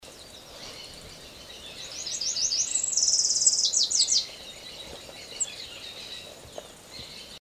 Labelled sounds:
Tropical Parula (Setophaga pitiayumi)
- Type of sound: song
- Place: Predio San Miguel - Elías, Huila, Colombia
- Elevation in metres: 1300
- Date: 2022-01-08 13:00